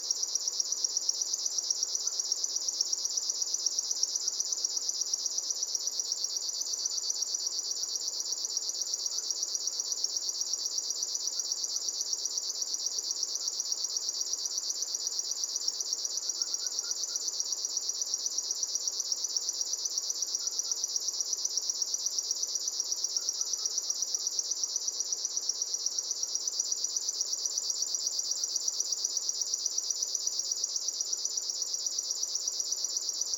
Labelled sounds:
River Warbler (Locustella fluviatilis)
- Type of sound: song